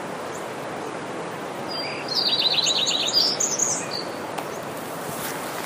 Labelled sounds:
Lincoln's Sparrow (Melospiza lincolnii)
- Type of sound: song
- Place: Rock Creek, below Rock Creek Lake, United States
- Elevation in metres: 2900
- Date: 2014-07-20 10:30